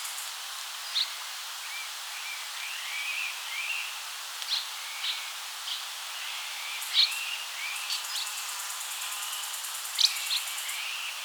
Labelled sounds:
Red-rumped Swallow (Cecropis daurica)